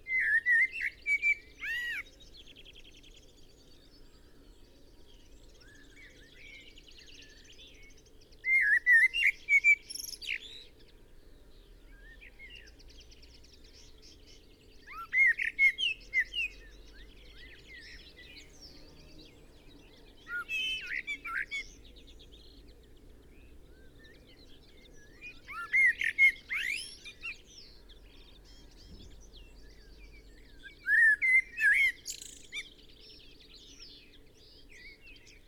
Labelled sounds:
Common Blackbird (Turdus merula)
- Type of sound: song